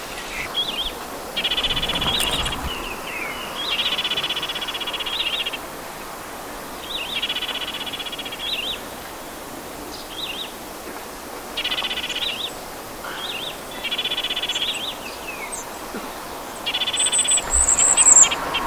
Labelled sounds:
Chinese White-browed Rosefinch (Carpodacus dubius)
- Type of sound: call
- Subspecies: dubius
- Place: Mengbi Shan, Maerkang-Balangshan highway, Sichuan, China
- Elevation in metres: 4100
- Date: 2015-06-04 09:00